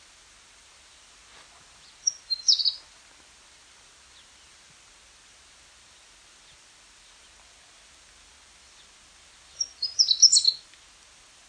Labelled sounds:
Plain Leaf Warbler (Phylloscopus neglectus)
- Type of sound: song
- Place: Wadi near Masafi, Ras al Khaimah, United Arab Emirates
- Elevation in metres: 550
- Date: 2019-01-12 07:45